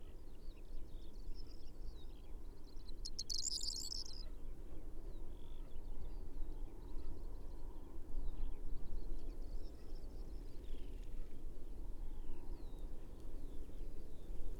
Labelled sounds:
Corn Bunting (Emberiza calandra)
- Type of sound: song
- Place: Ryedale District, (near West Lutton), North Yorkshire, England, United Kingdom
- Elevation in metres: 100
- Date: 2019-04-15 06:41